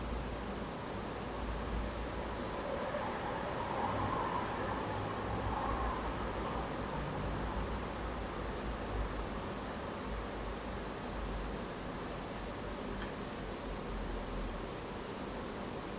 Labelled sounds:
Redwing (Turdus iliacus)
- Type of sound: nocturnal flight call
- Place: Nijmegen, Nijmegen, Gelderland, Netherlands
- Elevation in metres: 10
- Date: 2023-04-08 01:30